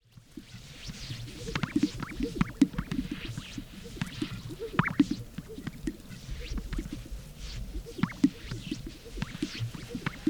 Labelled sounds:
Sage Grouse (Centrocercus urophasianus)
- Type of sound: song
- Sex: male
- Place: Grouse lek, Jackson County, Colorado, United States
- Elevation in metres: 2600
- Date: 2017-04-30 5:20
- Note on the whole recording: Leking display